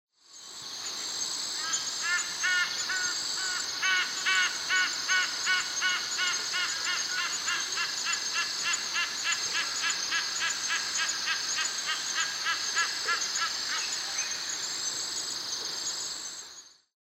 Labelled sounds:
Silvery-cheeked Hornbill (Bycanistes brevis)